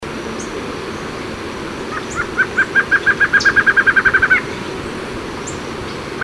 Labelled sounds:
Lined Antshrike (Thamnophilus tenuepunctatus)
- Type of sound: song
- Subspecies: tenuifasciatus
- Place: Napo: 1 km S Puerto Napo, Ecuador
- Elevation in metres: 443
- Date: 1992-05-31